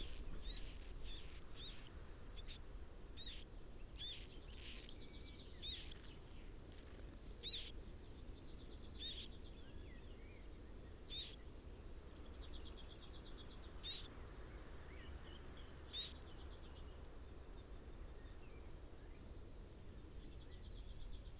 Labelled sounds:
Willow Warbler (Phylloscopus trochilus)
- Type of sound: call
- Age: juvenile
- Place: Ryedale District (near West Lutton), North Yorkshire, England, United Kingdom
- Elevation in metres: 90
- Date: 2015-06-17 06:30
- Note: Willow warbler nestlings call ... not filtered ... parabolic